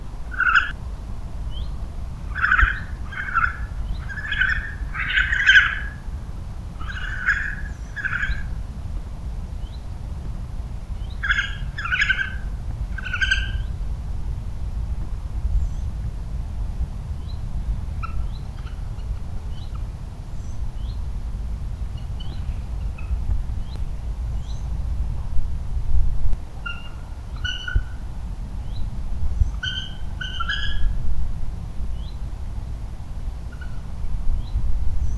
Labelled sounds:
Tawny Owl (Strix aluco)
- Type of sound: call
- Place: Uppsala, Uppsala, Uppsala län, Sweden
- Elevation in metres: 20
- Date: 2022-06-16 22:48